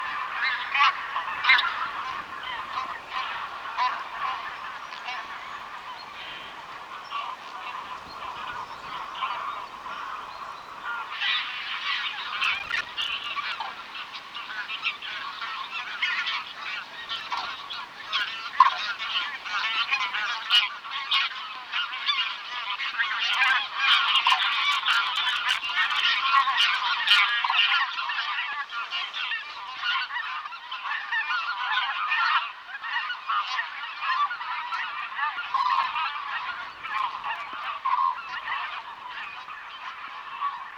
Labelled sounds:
Tundra Bean Goose (Anser serrirostris)
- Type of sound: call, flight call
- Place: Arrondissement de Sarrebourg-Château-Salins (near Gelucourt), Moselle, Grand Est, France
- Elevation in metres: 220
- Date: 2023-02-12 12:00